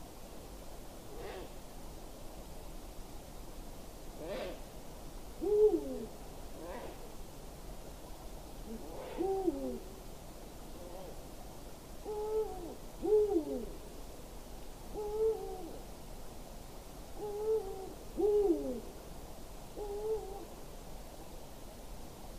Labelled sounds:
Eurasian Eagle-Owl (Bubo bubo)